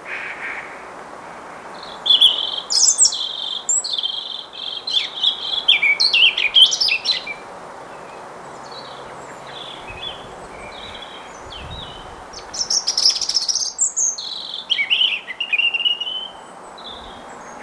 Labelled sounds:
European Robin (Erithacus rubecula)
- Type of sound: song